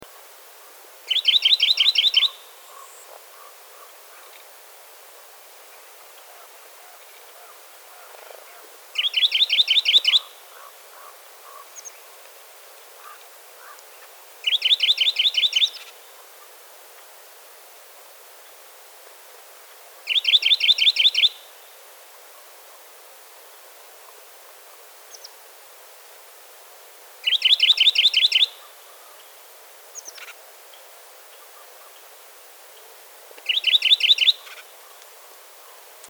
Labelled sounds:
Juniper Titmouse (Baeolophus ridgwayi)
- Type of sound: song
- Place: Dinosaur National Monument, Colorado, United States
- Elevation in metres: 1800
- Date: 2007-03-31 11:15
- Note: same bird as XC 15221, 15222, and 15223; these different song types were given from different points on the bird's territory